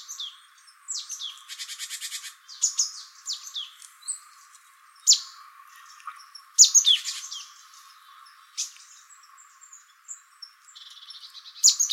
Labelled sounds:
Marsh Tit (Poecile palustris)
- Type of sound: call